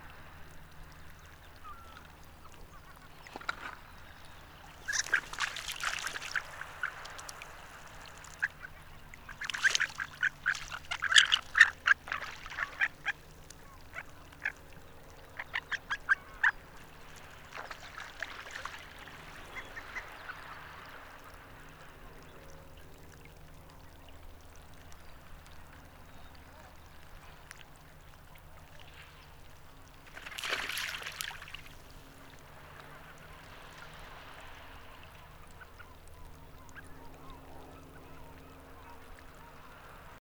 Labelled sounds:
Harlequin Duck (Histrionicus histrionicus)
- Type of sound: call